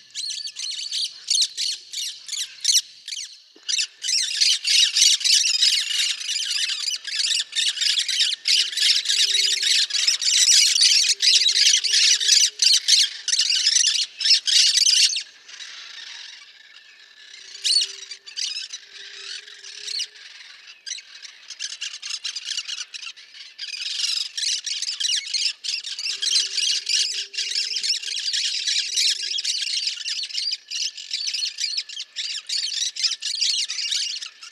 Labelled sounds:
Cliff Parakeet (Myiopsitta luchsi)
- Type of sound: call